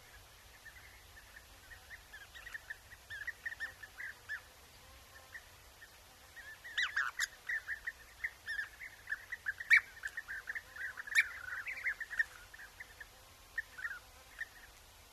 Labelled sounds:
European Bee-eater (Merops apiaster)